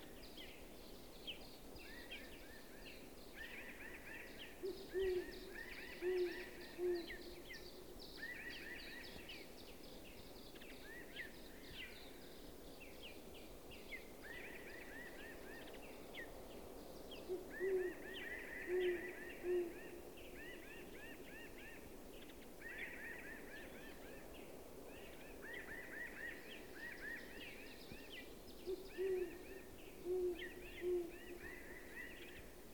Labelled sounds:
Great Horned Owl (Bubo virginianus)
- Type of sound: song